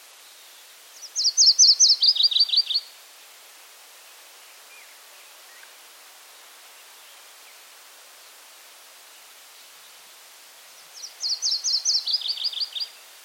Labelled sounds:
Virginia's Warbler (Leiothlypis virginiae)
- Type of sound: song
- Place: Hualapai Mountains, Mohave County, Arizona, United States
- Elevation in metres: 2200
- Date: 2013-05-18
- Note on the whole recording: Natural intervals